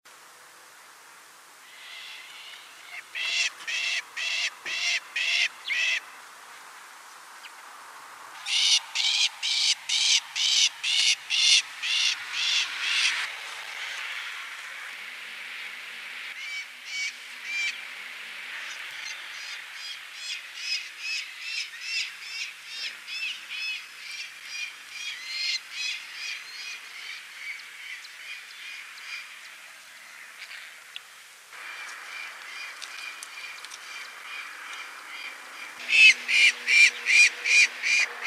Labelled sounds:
Mountain Caracara (Phalcoboenus megalopterus)
- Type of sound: begging call, call
- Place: Lampaya, Cochabamba, Bolivia
- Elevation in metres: 3080
- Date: 2021-02-24 15:30
- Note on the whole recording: DCB 829-15, two juveniles and one adult